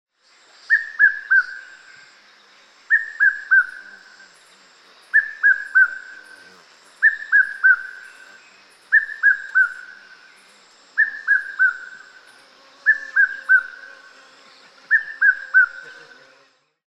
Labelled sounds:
Red-chested Cuckoo (Cuculus solitarius)
- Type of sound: song
- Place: Kasanka National Park, Northern Province, Zambia
- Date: 2016-09-22 18:00